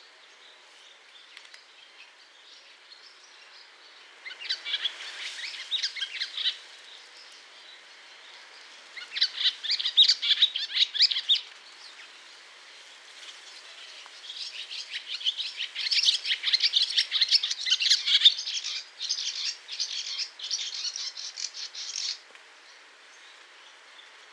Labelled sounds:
Barn Swallow (Hirundo rustica)
- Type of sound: song